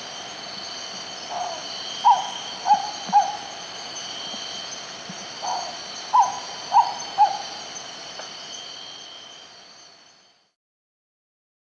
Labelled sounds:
Luzon Hawk-Owl (Ninox philippensis)
- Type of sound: call